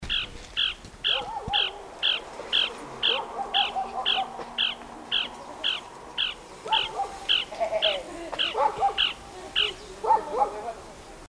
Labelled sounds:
Ampay Tapaculo (Scytalopus whitneyi)
- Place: near Abancay, Peru
- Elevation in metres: 3650
- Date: 2008-07-27 15:00